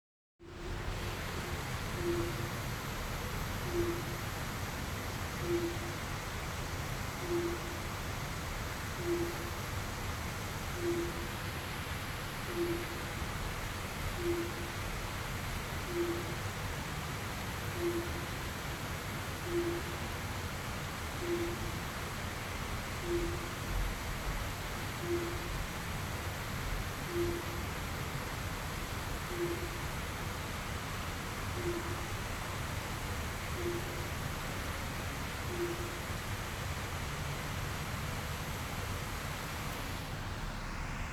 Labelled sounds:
Malayan Night Heron (Gorsachius melanolophus)
- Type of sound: call
- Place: Tianmu Library (near Taipei), Taipei City, Taiwan
- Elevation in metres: 60
- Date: 2019-03-02 20:00
- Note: In trees in an urban park with a creek flowing through it. Sound appears at day and night times for a few days or weeks every Marc/April/May